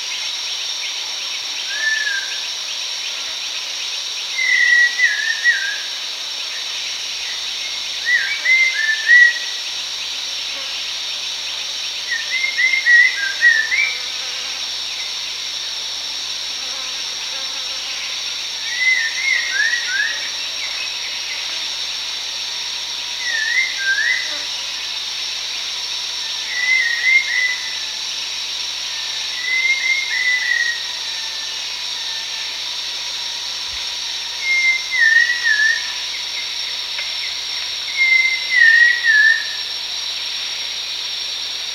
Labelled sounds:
Rufous-tailed Shama (Copsychus pyrropygus)
- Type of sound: song